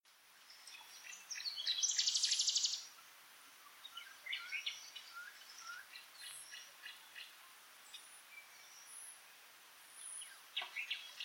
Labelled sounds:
Variable Sunbird (Cinnyris venustus)
- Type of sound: song
- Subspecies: falkensteini
- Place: Maruri, Nairobi, Kenya
- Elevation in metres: 1600
- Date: 2015-12-10 07:45
- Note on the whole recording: 3 males chasing each other and singing repeatedly. Same as XC294924